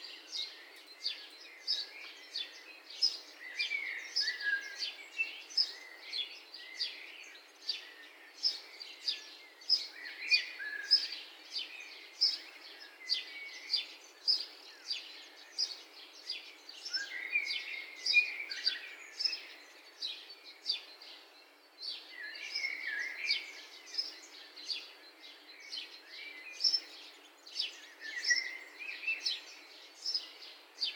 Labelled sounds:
House Sparrow (Passer domesticus)